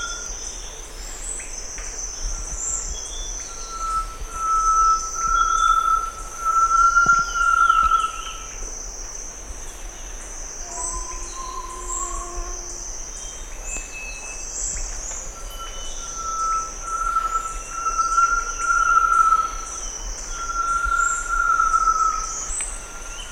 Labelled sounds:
Great Tinamou (Tinamus major)
- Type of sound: song